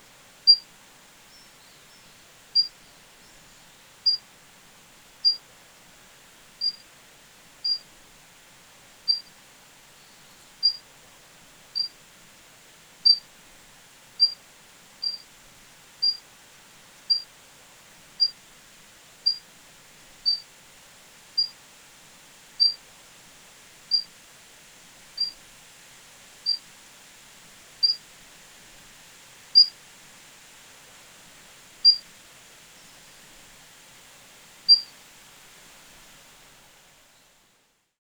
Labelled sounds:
Sakhalin Leaf Warbler (Phylloscopus borealoides)
- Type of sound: call